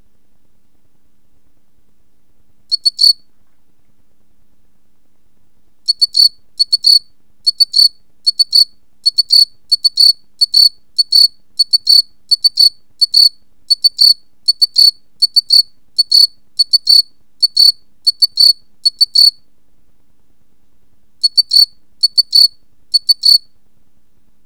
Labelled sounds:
Truljalia versicolor
- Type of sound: calling song